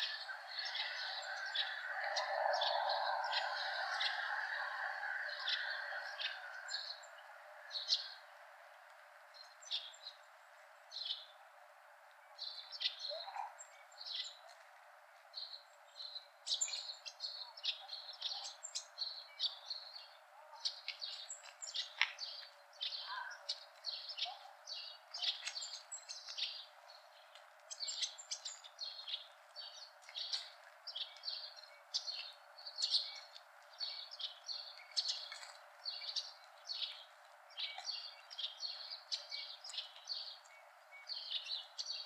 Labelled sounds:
Eurasian Tree Sparrow (Passer montanus)